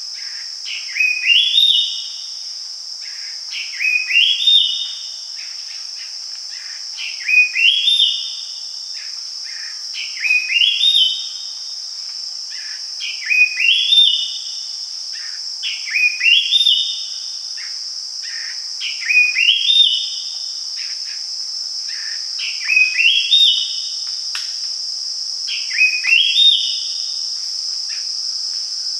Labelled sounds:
White-chested Babbler (Pellorneum rostratum)
- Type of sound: song